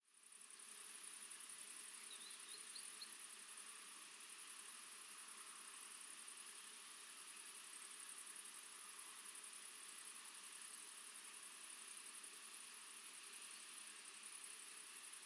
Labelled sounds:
Green Sandpiper (Tringa ochropus)
- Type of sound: nocturnal flight call
- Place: Bardanac (near Pessac), Gironde, Nouvelle-Aquitaine, France
- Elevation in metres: 30
- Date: 2021-08-11 01:00